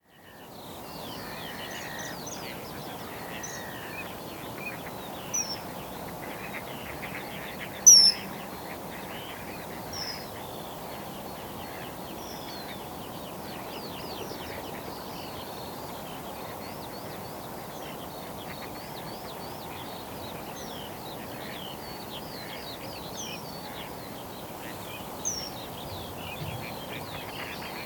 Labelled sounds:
Common Kingfisher (Alcedo atthis)
- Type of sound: flight call
- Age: adult
- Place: Uppsala, Uppsala, Uppsala County, Sweden
- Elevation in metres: 0
- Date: 2022-04-17 07:25
- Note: Bird flying past the birding tower. Zoom H5 with Zoom SGH-6